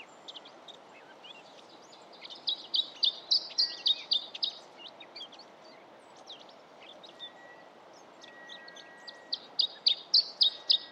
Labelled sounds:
Iberian Chiffchaff (Phylloscopus ibericus)
- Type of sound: subsong